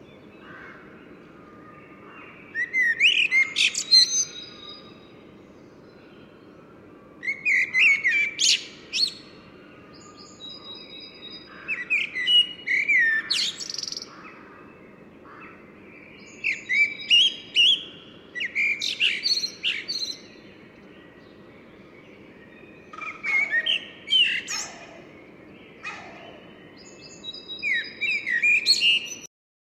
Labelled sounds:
Common Blackbird (Turdus merula)
- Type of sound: song